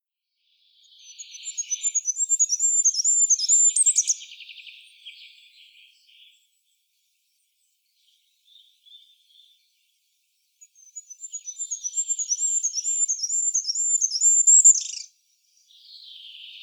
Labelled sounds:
Goldcrest (Regulus regulus)
- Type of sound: song
- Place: Neubois, Bas-Rhin, Grand Est, France
- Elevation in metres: 600
- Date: 2016-05-06 11:51